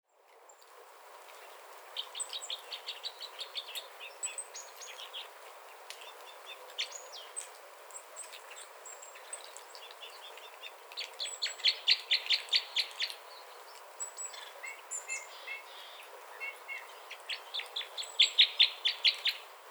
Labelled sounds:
Two-barred Crossbill (Loxia leucoptera)
- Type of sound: song
- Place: Gmina Lipowiec Kościelny, mławski, mazowieckie, Poland
- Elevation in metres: 160
- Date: 2014-02-04 12:30